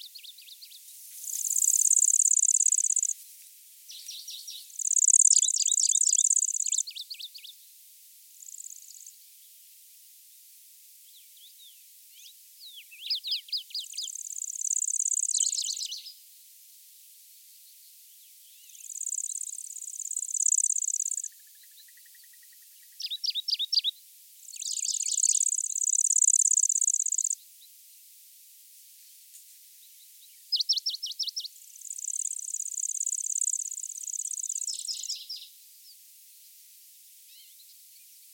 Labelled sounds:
Lanceolated Warbler (Locustella lanceolata)
- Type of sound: song